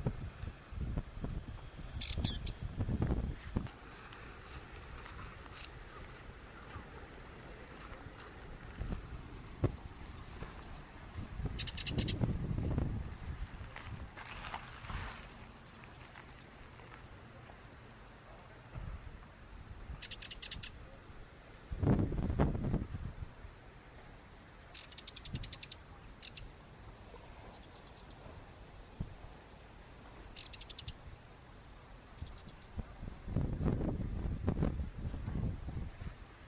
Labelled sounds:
Sardinian Warbler (Curruca melanocephala)
- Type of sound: call